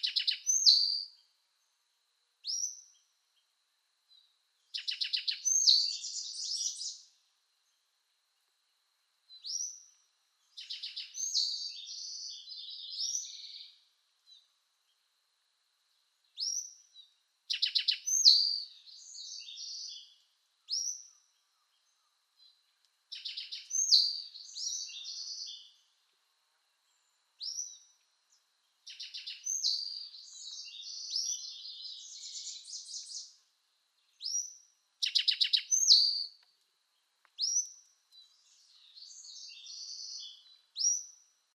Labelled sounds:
Cordilleran Flycatcher (Empidonax occidentalis)
- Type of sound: call